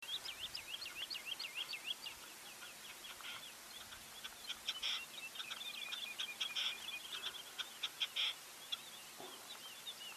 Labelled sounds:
Red-legged Partridge (Alectoris rufa)
- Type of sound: call
- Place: Peredo da Bemposta, Mogadouro, Bragança, Portugal
- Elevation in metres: 700
- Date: 2018-10-06 09:31